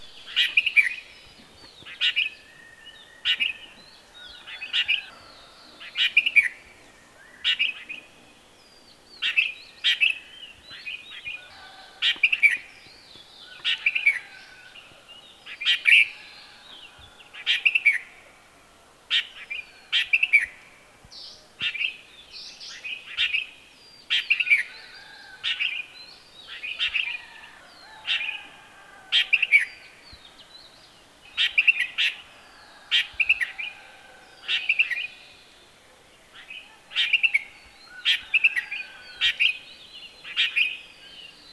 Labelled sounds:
Brown-breasted Bulbul (Pycnonotus xanthorrhous)
- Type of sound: song
- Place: Ban Luang Resort, Doi Ang Khang, Chang Wat Chiang Mai, Thailand
- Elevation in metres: 1500
- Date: 2014-03-01 06:15
- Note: A few birds in small trees at Ban Luang Resort at dawn